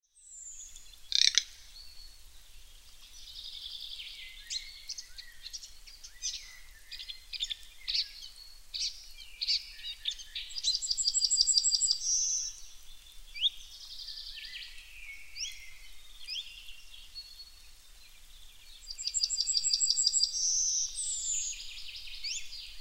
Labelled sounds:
Garganey (Spatula querquedula)
- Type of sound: call
- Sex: male
- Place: Lümanda vald, Saaremaa, Estonia
- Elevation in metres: 0
- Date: 2017-06-05 07:54
- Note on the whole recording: Calls at the beginning, 01:16, 02:09 and 03:11 Recorded from webcam Beaver (Kobras), Lümanda vald, Saaremaa, Estonia